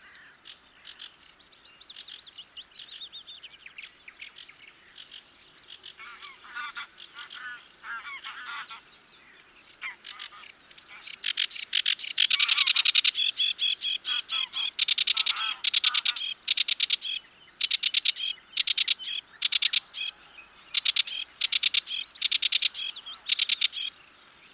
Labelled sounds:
Sedge Warbler (Acrocephalus schoenobaenus)
- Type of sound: song